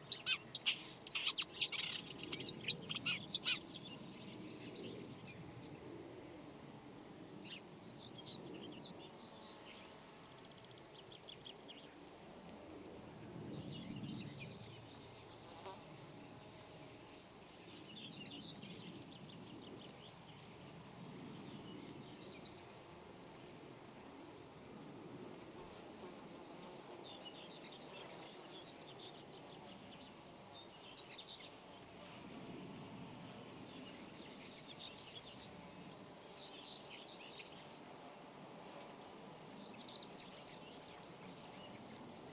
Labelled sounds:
Red-backed Shrike (Lanius collurio)